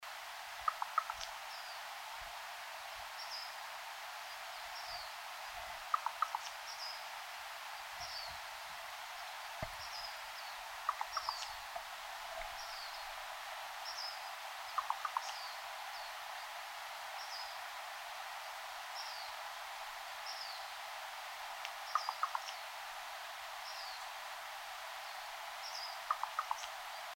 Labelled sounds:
Northern Raven (Corvus corax)
- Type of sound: call
- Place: Merced River, Mariposa County, California, United States
- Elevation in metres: 340
- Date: 2016-08-26 06:00
- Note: The "clock, clock" is the Raven. Same recording as XC351287. Editing: High-pass filter, cutoff frequency 0.6kHz, some amplification. Equipment: Olympus WS-822 digital recorder with Audio-technica ATR 6550 shotgun